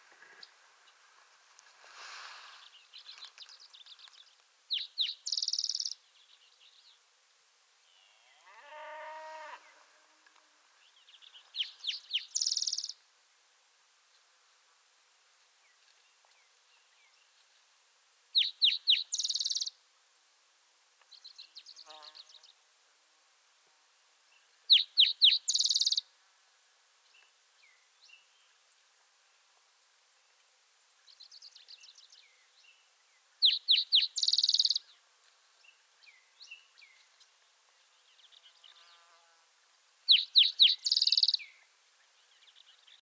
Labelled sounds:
Spotted Towhee (Pipilo maculatus)
- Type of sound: song